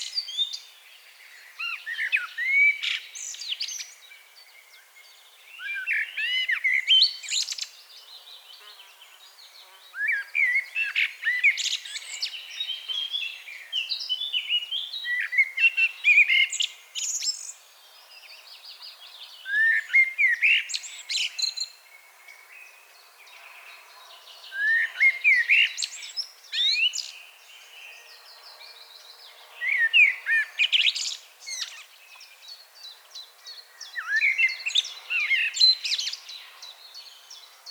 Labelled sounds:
Common Blackbird (Turdus merula)
- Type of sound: song